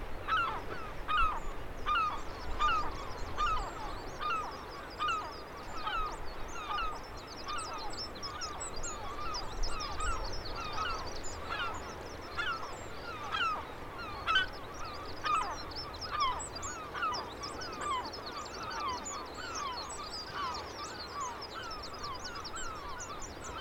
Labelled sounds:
European Herring Gull (Larus argentatus)